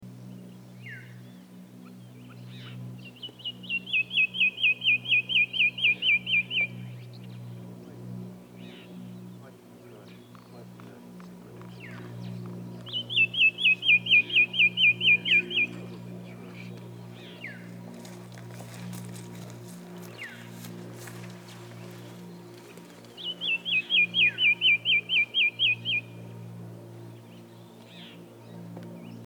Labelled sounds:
Bare-eyed Thrush (Turdus tephronotus)
- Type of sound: song
- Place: Tsavo West National Park, Kenya
- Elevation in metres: 650
- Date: 2017-04-03 09:30
- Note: All my recordings of this species on this location/time are the same bird